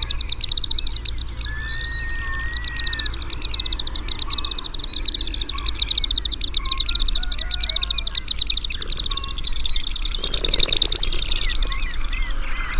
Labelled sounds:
Common Sandpiper (Actitis hypoleucos)